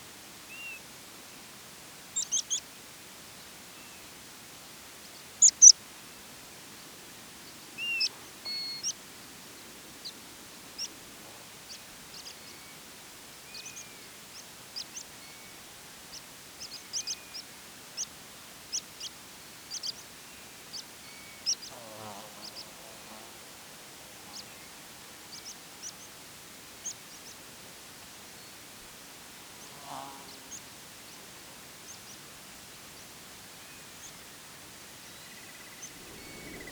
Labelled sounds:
Meadow Pipit (Anthus pratensis)